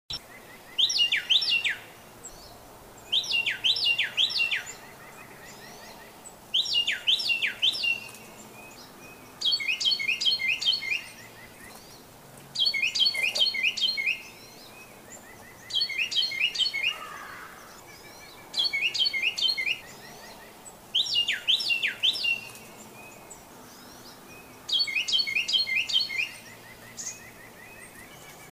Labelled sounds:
Carolina Wren (Thryothorus ludovicianus)
- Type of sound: song
- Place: Brattleboro, VT, United States
- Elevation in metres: 193
- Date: 2009-03-17 17:19